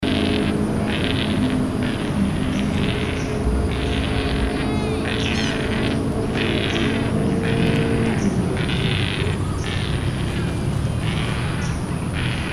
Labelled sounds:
Milky Stork (Mycteria cinerea)
- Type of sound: call
- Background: long-tailed parakeet (Psittacula longicauda)
- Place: Lake Gardens, Taiping, Perak, Malaysia
- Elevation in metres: 30
- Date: 2018-12-24 18:00